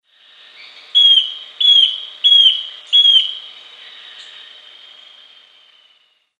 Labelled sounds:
Yellow-browed Woodpecker (Piculus aurulentus)
- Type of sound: song
- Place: Ita Pyta, Caaguazu, Paraguay
- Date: 2001-08-10